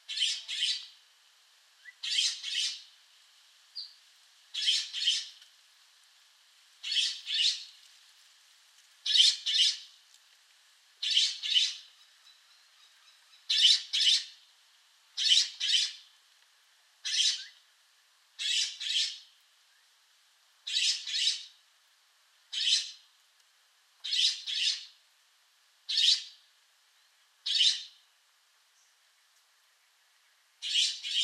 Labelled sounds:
Woodhouse's Scrub Jay (Aphelocoma woodhouseii)